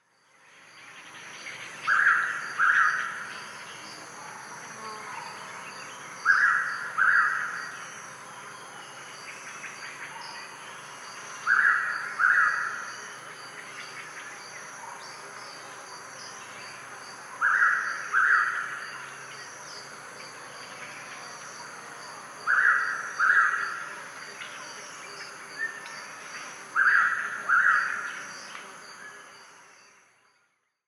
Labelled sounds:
Blue-winged Pitta (Pitta moluccensis)
- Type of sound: song
- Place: Huai Kha Khaeng Wildlife Sanctuary, Nakhon Sawan, Thailand
- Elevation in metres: 220
- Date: 2014-07-16 08:00